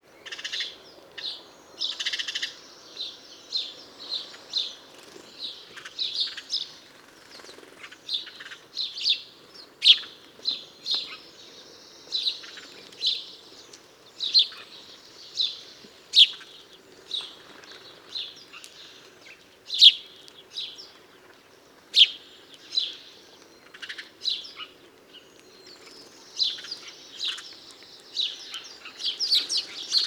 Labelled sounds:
House Sparrow (Passer domesticus)
- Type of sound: call
- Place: Broomley, Northumberland, United Kingdom
- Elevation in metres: 90
- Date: 2013-07-08 06:25
- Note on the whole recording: Calls from a feeding flock